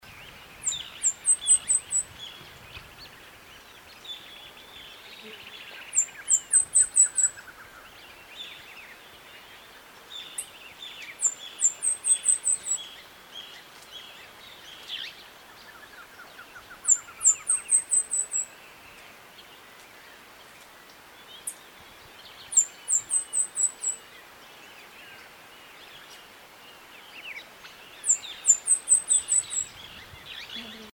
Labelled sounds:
Sao Francisco Sparrow (Arremon franciscanus)
- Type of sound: song, song after play-back
- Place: Palmeiras, Chapada Diamantina, Bahia., Brazil
- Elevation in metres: 784
- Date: 2008-10-12 06:40